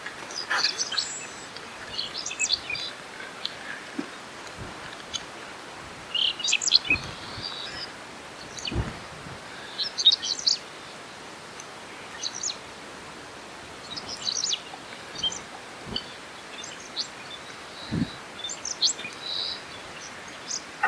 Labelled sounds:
Correndera Pipit (Anthus correndera)
- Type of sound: flight call, song
- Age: adult
- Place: Mostardas, Rio Grande do Sul, Brazil
- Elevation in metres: 10
- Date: 2021-11-09 14:45